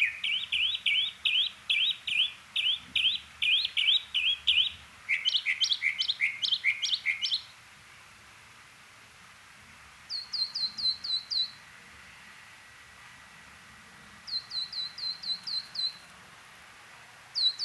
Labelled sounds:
Northern Mockingbird (Mimus polyglottos)